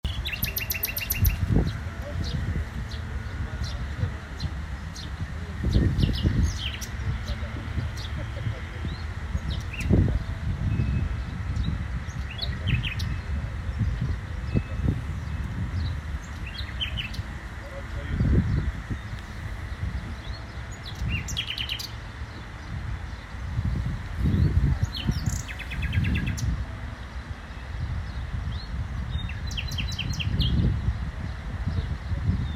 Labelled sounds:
Common Nightingale (Luscinia megarhynchos)
- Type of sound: song
- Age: adult
- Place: Gençlik Parkı, Ankara, Turkey
- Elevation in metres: 850
- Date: 2023-04-24 08:30
- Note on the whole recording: A confident individual singing nearby to the walkway